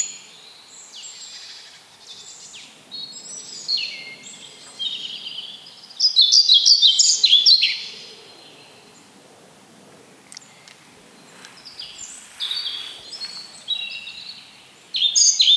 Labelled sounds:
European Pied Flycatcher (Ficedula hypoleuca)
- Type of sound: song